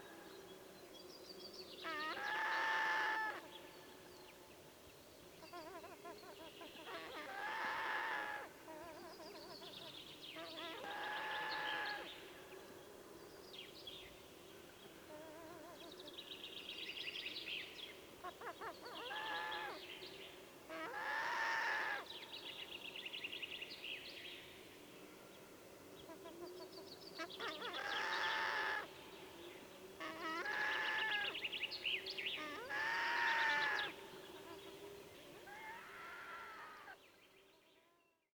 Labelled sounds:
Red-throated Loon (Gavia stellata)
- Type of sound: call
- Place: Tivedens National Park, Västergötland, Sweden
- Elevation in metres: 170
- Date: 2014-04-05 07:44
- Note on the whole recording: Territorial call